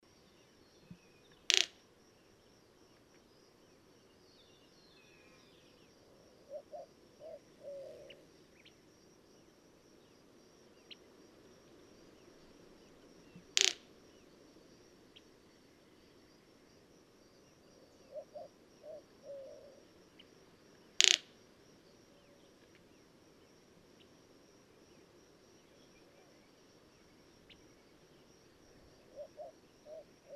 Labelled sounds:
Greater Roadrunner (Geococcyx californianus)
- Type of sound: bill rattle
- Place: Rodeo, Hidalgo County, New Mexico, United States
- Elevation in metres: 1200
- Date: 2014-07-20 07:27
- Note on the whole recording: second recording of long recording divided into two, with a third afterward; Initially thrumming while walking on the ground, moving along but not always in view; about 2:20 the recording improves as it moved up into a mulberry tree, working its way up with rattles to 6-8m up; around 11:20 went down to the ground, back up in the tree after 13:30 and worked its way from about 6 to 10m up, still rattling; both times in the tree, it preened regularly between rattles; recording quality varies with vehicles on distant highway; divided for XC at 9:40 mark, so above times need to be adjusted to about 1:40 and 3:50